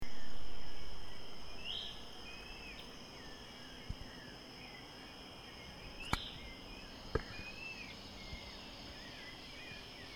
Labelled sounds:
Fuscous Flycatcher (Cnemotriccus fuscatus)
- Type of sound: dawn song
- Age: adult
- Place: Foz do Iguaçu, Foz do Iguaçu, Paraná, Brazil
- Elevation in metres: 180
- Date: 2020-09-30 05:50